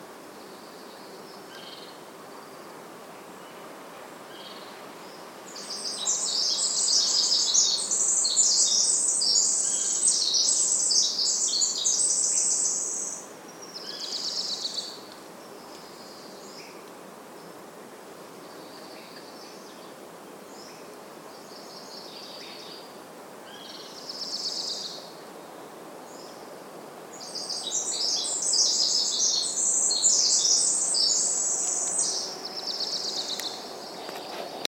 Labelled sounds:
Pacific Wren (Troglodytes pacificus)
- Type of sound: song